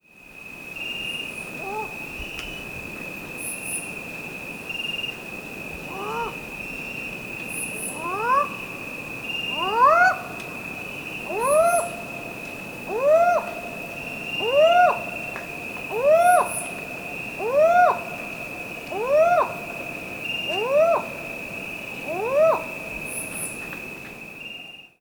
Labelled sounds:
Black-banded Owl (Strix huhula)
- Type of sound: song
- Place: Cabañas San Isidro, Cosanga, Napo, Ecuador
- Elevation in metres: 2100
- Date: 2015-02-26 19:00
- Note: Recorded from the parking, bird seen a few minutes later coming at the street lights. Sennheiser ME66 +FEL 3.5 MX + Sony M10